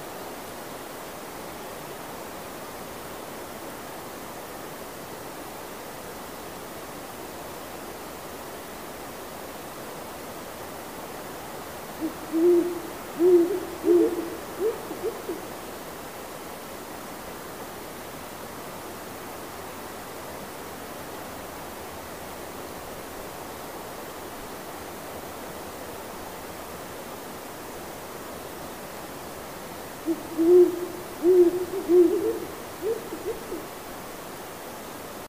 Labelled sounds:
Great Horned Owl (Bubo virginianus)
- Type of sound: call